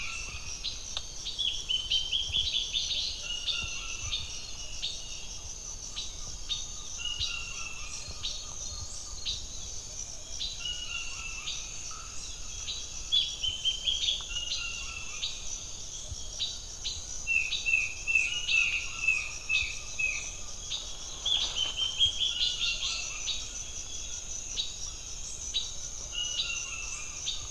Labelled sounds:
Guianan Warbling Antbird (Hypocnemis cantator)
- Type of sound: song
- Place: Iracema falls, Presidente Figueiredo, Amazonas, Brazil
- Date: 2006-07-17 06:30
- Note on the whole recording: ID certainty 100%. (Archiv. tape 391 side A track 9 seq. A)